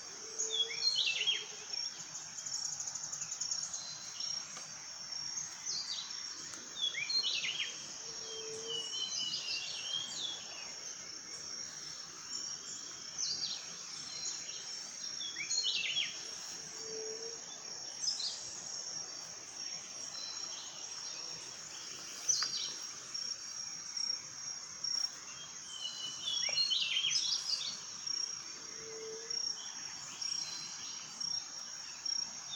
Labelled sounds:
Rufous-breasted Wren (Pheugopedius rutilus)
- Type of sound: song